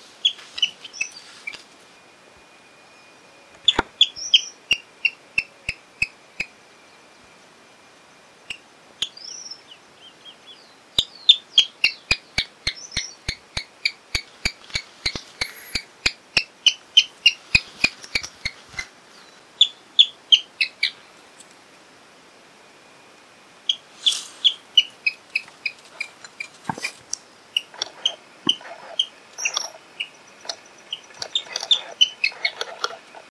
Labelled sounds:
Pearly-vented Tody-Tyrant (Hemitriccus margaritaceiventer)
- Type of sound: song